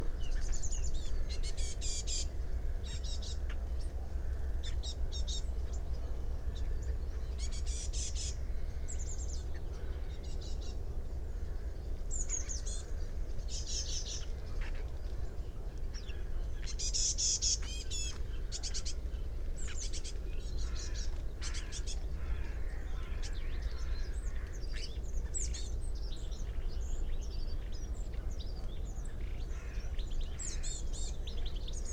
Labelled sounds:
Eurasian Blue Tit (Cyanistes caeruleus)
- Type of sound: call
- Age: juvenile
- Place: Ireland (near Tacumshane), Wexford, County Wexford, Ireland
- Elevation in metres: 0
- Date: 2021-06-23 18:00